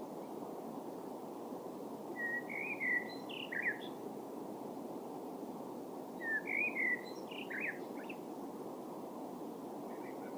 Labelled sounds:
Common Blackbird (Turdus merula)
- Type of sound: song